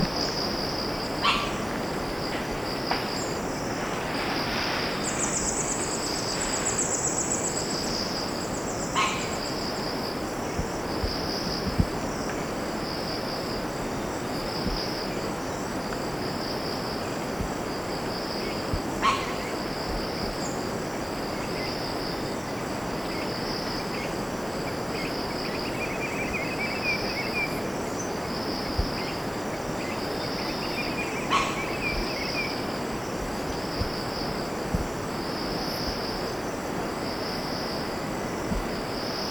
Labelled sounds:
Halmahera Paradise-crow (Lycocorax pyrrhopterus)
- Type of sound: call
- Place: Kali Batu Putih, Halmahera, Indonesia
- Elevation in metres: 90
- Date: 1997-08-01